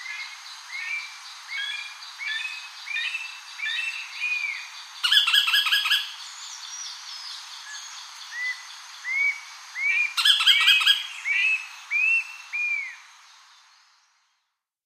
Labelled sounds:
White-eyed Foliage-gleaner (Automolus leucophthalmus)
- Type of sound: song